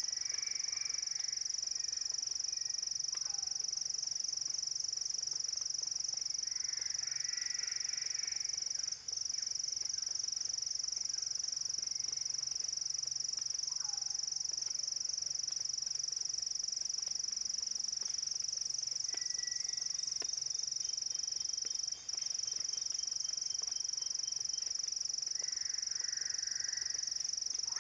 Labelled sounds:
Standardwing (Semioptera wallacii)
- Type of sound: song